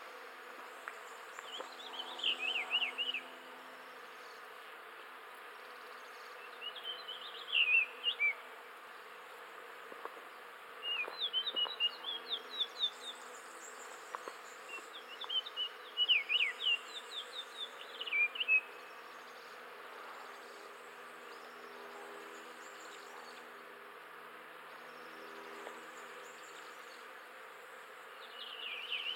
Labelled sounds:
Blue Rock Thrush (Monticola solitarius)
- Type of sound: song